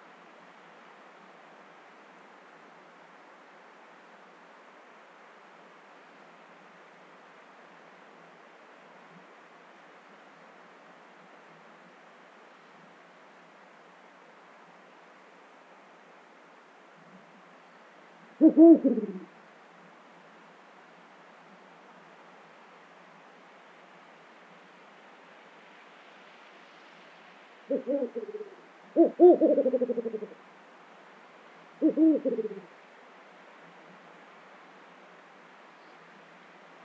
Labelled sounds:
Lesser Horned Owl (Bubo magellanicus)